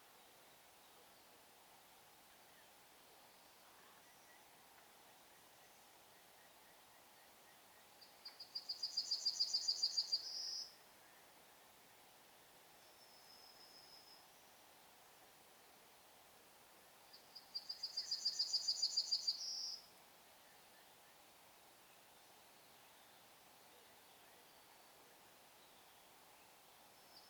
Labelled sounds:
Yellowhammer (Emberiza citrinella)
- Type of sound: song